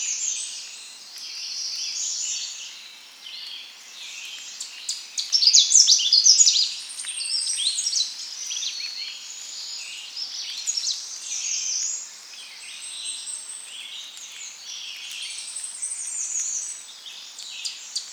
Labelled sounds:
Canada Warbler (Cardellina canadensis)
- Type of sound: song